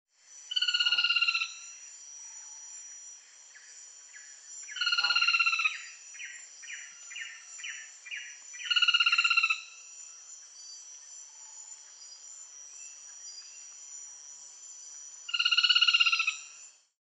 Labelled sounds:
Chestnut-crowned Foliage-gleaner (Automolus rufipileatus)
- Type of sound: song
- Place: Mozeskreek area, W Suriname, Suriname
- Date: 2014-03-12 16:00